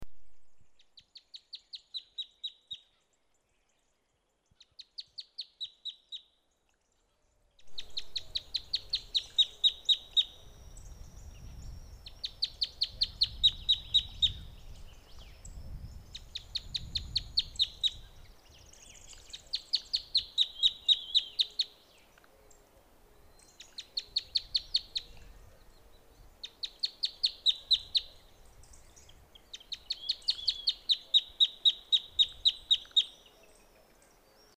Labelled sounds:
Chaco Earthcreeper (Tarphonomus certhioides)
- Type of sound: song
- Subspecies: estebani
- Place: Copo NP, Argentina
- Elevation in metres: 180
- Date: 2009-10-15 7:30